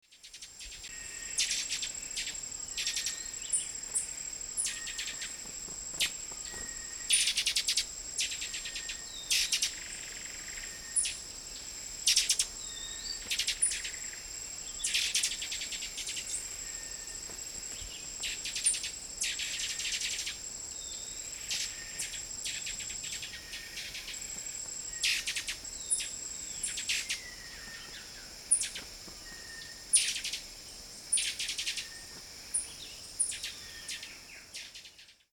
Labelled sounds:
Fulvous-crested Tanager (Tachyphonus surinamus)
- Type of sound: alarm call
- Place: Belvedere of Kaw road near Roura - French Guina, French Guiana
- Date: 2008-07-29 8:30
- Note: 3 females and one male very excietd, flying around me (wings fluttering can be heard)